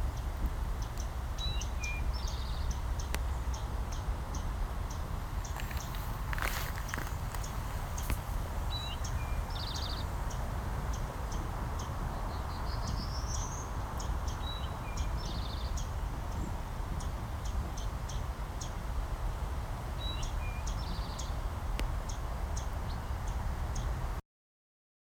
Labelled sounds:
Eastern Towhee (Pipilo erythrophthalmus)